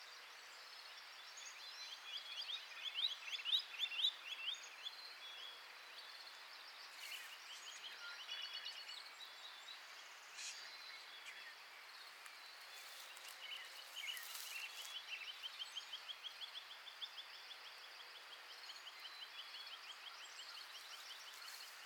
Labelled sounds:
Spotted Sandpiper (Actitis macularius)
- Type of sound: call, song
- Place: Fort Collins, Larimer County, Colorado, United States
- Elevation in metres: 1500
- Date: 2016-06-10 06:15
- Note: North Shields Pond Natural Area, recovering gravil pit with numerous puddles and shallow pond. Recording high-pass filtered